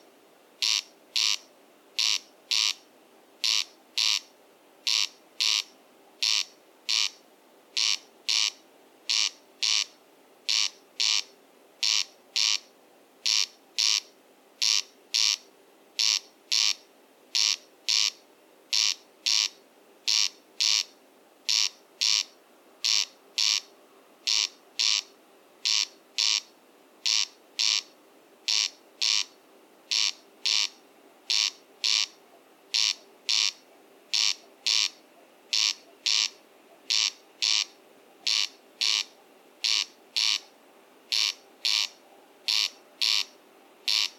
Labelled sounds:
Corn Crake (Crex crex)
- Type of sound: song